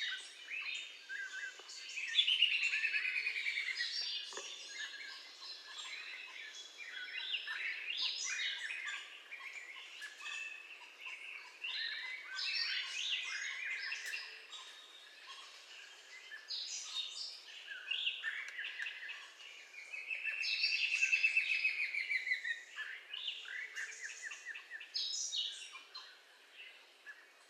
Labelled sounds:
Pale-billed Woodpecker (Campephilus guatemalensis)
- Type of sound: call
- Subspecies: nelsoni
- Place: Reserva Ecológica Sierra de San Juan--La Noria, Nayarit, Mexico
- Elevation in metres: 1400
- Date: 2019-04-24 06:33